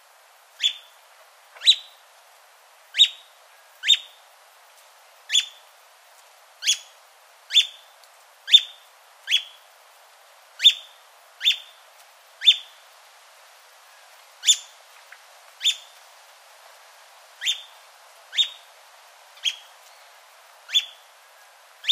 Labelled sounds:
Olivaceous Woodcreeper (Sittasomus griseicapillus)
- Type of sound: call
- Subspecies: sylviellus
- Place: Caraca Monastery, Minas Gerais, Brazil
- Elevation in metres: 800
- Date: 2016-09-23 17:00